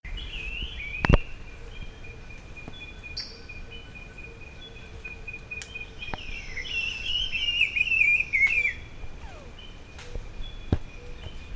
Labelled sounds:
Honeyguide Greenbul (Baeopogon indicator)
- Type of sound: call
- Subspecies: leucurus
- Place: Tiwai Island Wildlife Sanctuary, Sierra Leone
- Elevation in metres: 130
- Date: 2022-12-06 09:30